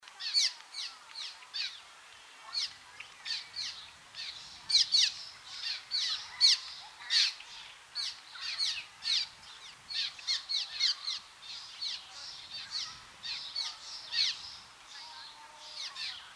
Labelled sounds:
American Cliff Swallow (Petrochelidon pyrrhonota)
- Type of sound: alarm call, call
- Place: Stony Creek Metropark, Macomb County, Michigan, United States
- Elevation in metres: 240
- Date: 2016-06-29 13:30
- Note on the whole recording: Recorded in front of a Cliff Swallow colony. Alarm calls due to my presence